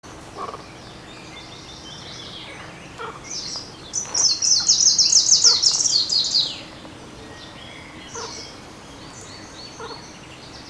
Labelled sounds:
Greenish Warbler (Phylloscopus trochiloides)
- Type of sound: song
- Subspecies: viridanus
- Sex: male
- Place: Cheboksary, gorod Cheboksary, Chuvashia, Russian Federation
- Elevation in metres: 150
- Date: 2015-05-31 09:30